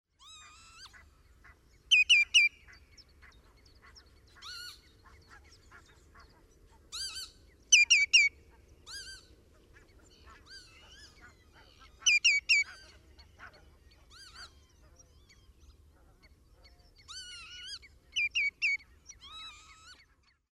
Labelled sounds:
Common Greenshank (Tringa nebularia)
- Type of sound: flight call
- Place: Hallands Väderö, Sweden
- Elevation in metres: 20
- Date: 2020-06-16 07:00
- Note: Calling four times in flight